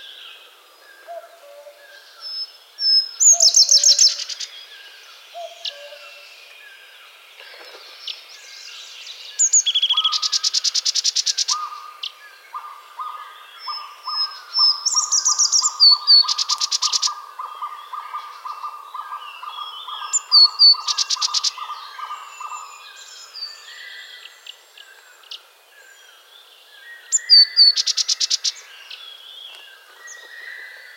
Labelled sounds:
Indian Blue Robin (Larvivora brunnea)